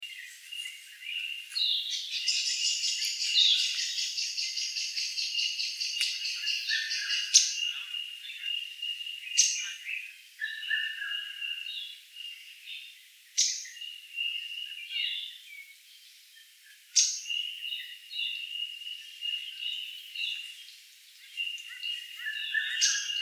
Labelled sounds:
Black-backed Puffback (Dryoscopus cubla)
- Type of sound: song
- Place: Dlinza Forest Nature Reserve, Kwazulu-Natal, South Africa
- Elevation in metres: 550
- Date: 2018-12-29 8:00